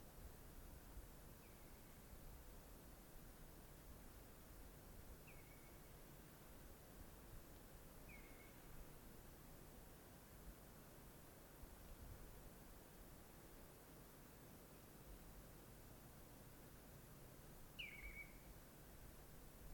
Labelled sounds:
Common Redshank (Tringa totanus)
- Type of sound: call, nocturnal flight call
- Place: Rùm, Highland Council, Scotland, United Kingdom
- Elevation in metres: 10
- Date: 2021-04-18 21:26